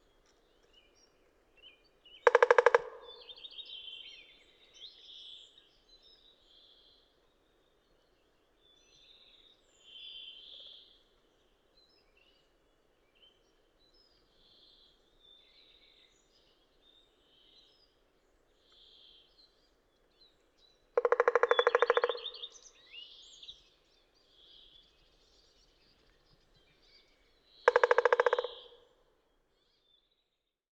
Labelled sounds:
Eurasian Three-toed Woodpecker (Picoides tridactylus)
- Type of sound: drumming